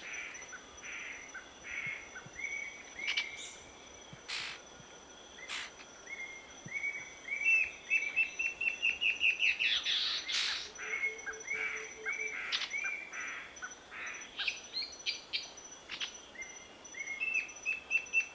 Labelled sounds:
Spix's Warbling Antbird (Hypocnemis striata)